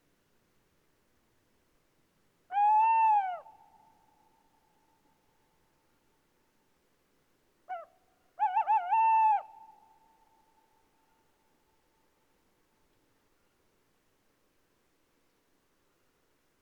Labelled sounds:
Tawny Owl (Strix aluco)
- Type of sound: song